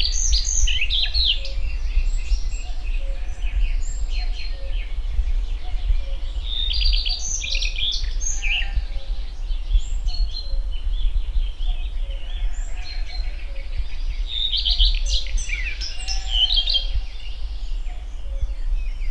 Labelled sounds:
Common Redstart (Phoenicurus phoenicurus)
- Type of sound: song